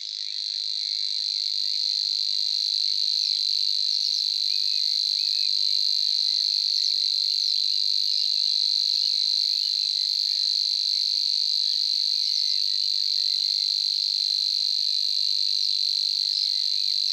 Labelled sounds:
Savi's Warbler (Locustella luscinioides)
- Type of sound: song